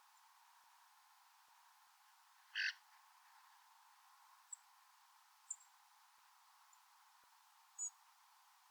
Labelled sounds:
Ring Ouzel (Turdus torquatus)
- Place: Avrillé, Maine-et-Loire, Pays de la Loire, France
- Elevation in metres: 30
- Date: 2020-10-17 02:00